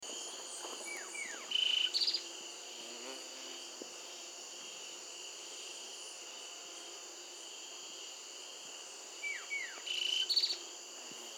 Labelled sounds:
Bronze-green Euphonia (Euphonia mesochrysa)
- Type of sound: song
- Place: Plataforma, San Martin, Peru
- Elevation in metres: 1600
- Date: 2013-09-21 09:21
- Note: ID by Dan Lane